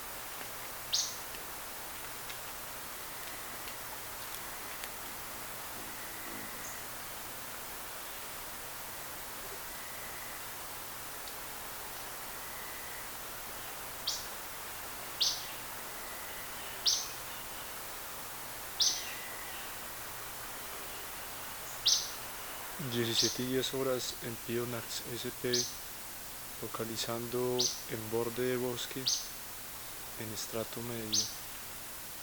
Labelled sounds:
Acadian Flycatcher (Empidonax virescens)
- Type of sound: call